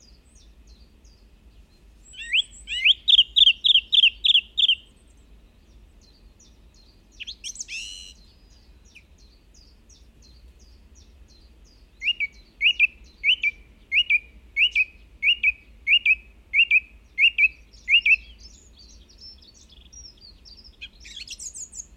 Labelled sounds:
Song Thrush (Turdus philomelos)
- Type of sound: song